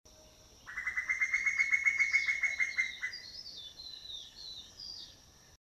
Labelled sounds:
Common Cuckoo (Cuculus canorus)
- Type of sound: call
- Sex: female
- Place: 20th Mile, Pedong, West Bengal, India
- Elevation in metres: 1700
- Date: 2016-05-31 11:05